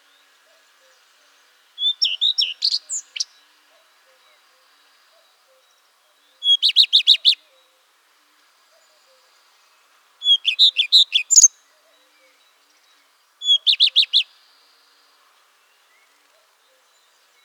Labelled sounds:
Common Redstart (Phoenicurus phoenicurus)
- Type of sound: song